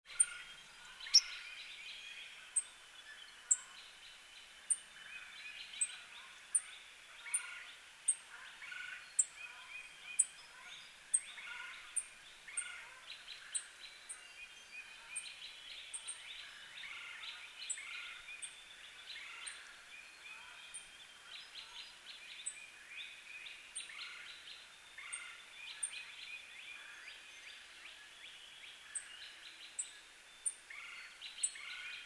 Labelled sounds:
White-throated Sparrow (Zonotrichia albicollis)
- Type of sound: call
- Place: Lower Moreland (near Huntingdon Valley), Montgomery, Pennsylvania, United States
- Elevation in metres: 40
- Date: 2015-04-25 06:45